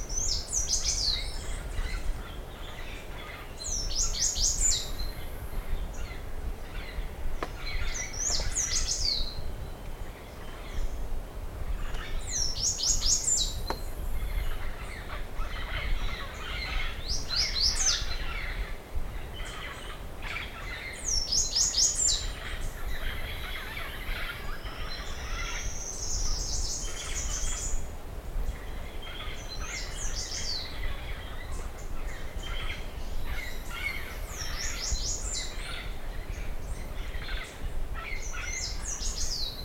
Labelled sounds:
Dusky-headed Brushfinch (Atlapetes fuscoolivaceus)